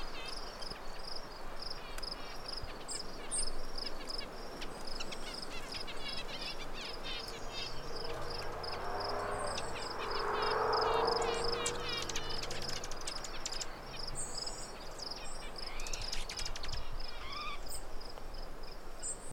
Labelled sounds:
Dark-eyed Junco (Junco hyemalis)
- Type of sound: call